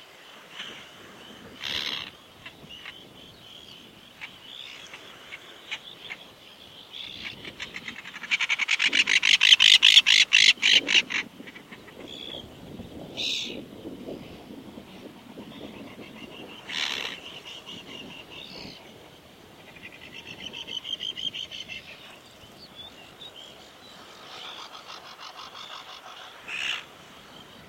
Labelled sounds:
Least Auklet (Aethia pusilla)
- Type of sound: call